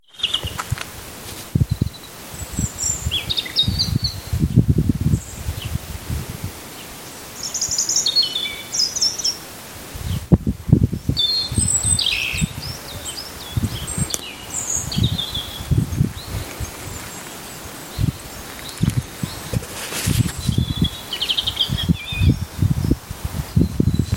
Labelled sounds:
European Robin (Erithacus rubecula)
- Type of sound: song
- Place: Torricella in Sabina, Rieti, Lazio2015, Italy
- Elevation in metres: 600
- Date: 2015-02-22 12:30
- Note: The recording was filtered and shortened with Audacity